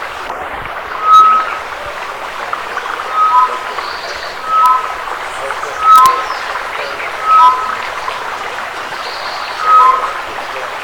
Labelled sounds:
Tropical Boubou (Laniarius major)
- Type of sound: duet, song
- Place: Naro Moru River Lodge, Kenya
- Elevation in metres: 1965
- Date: 2000-07-13